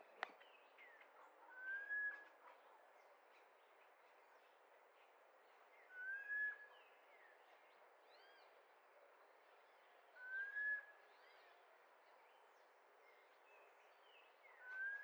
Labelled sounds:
Lesser Ground Cuckoo (Morococcyx erythropygus)
- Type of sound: call
- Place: Santa Ana, Provincia de San José (United World College Costa Rica), Costa Rica
- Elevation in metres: 900
- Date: 2016-06-20 12:30
- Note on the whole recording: Seen about 1m off the ground partially concealed in the vegetation. Recording edited with Audacity 2.1.2. Photos and unedited .wav file available upon request